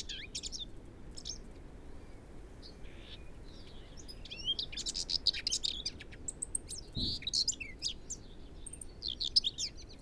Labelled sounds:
Common Whitethroat (Curruca communis)